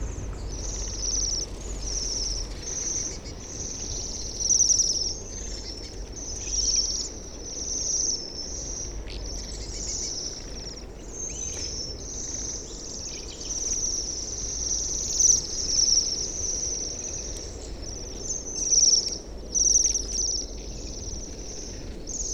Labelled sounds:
Bohemian Waxwing (Bombycilla garrulus)
- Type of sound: song
- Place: Gullberget, Fasterna, Uppland, Sweden
- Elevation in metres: 40
- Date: 2022-03-06 08:44
- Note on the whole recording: SNR 45dB(ISO/ITU)